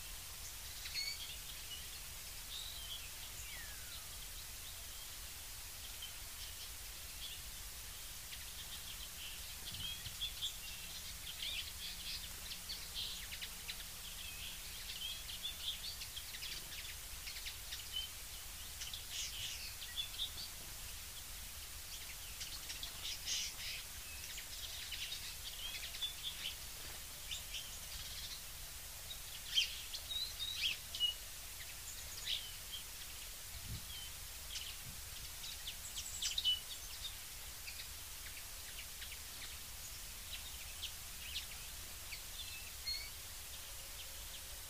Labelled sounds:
Common Linnet (Linaria cannabina)